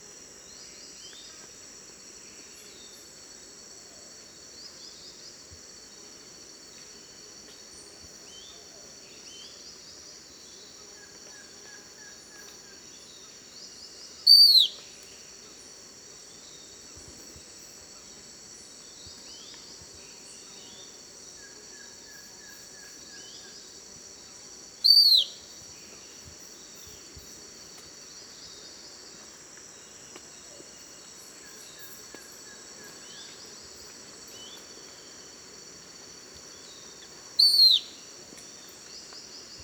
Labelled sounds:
Amazonian Scrub Flycatcher (Sublegatus obscurior)
- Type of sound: call